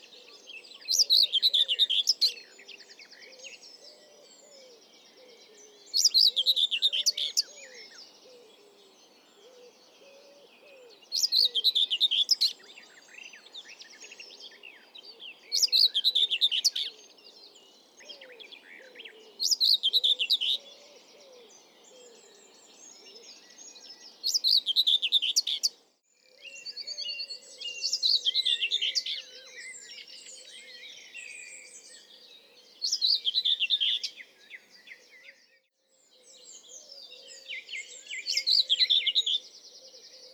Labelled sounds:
Common Whitethroat (Curruca communis)
- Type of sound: song